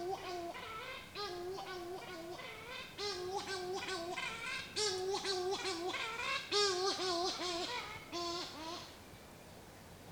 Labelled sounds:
Cory's Shearwater (Calonectris borealis)
- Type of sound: song